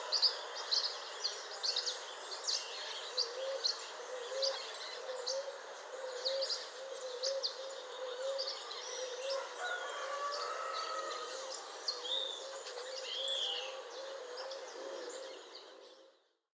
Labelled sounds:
Scrub Greenlet (Hylophilus flavipes)
- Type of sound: song